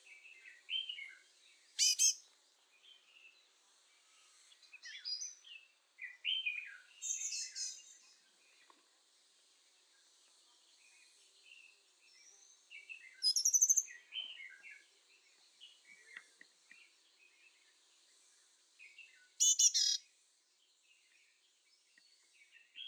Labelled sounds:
White-bellied Erpornis (Erpornis zantholeuca)
- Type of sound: call